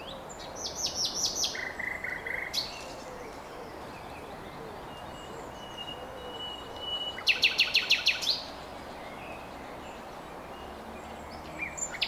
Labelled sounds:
Common Nightingale (Luscinia megarhynchos)
- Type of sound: song